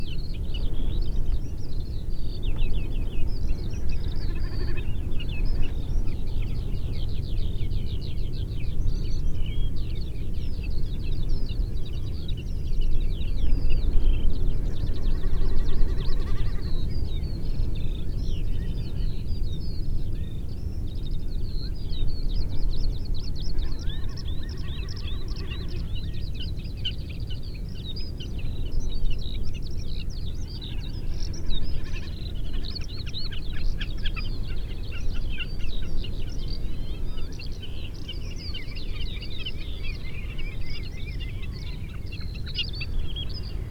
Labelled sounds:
Common Snipe (Gallinago gallinago)
- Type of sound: call, song
- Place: Argyll and Bute, Scotland, United Kingdom
- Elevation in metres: 0
- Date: 2018-05-24 07:05
- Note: Snipe drumming ... call ... not filtered ... parabolic ... background noise